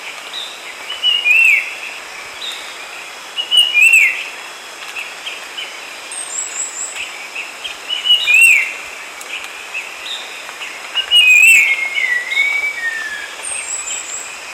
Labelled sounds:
Brown-capped Babbler (Pellorneum fuscocapillus)
- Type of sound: song
- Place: Thurusevana Road, Ratnapura, Sabaragamuwa Province, Sri Lanka
- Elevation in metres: 320
- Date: 2007-03-04 07:00